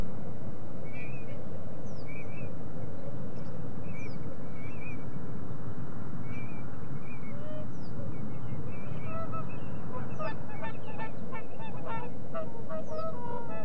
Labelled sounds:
Whooper Swan (Cygnus cygnus)
- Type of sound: call
- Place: Tacumshane, Wexford, County Wexford, Ireland
- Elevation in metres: 0
- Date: 2022-01-12 07:00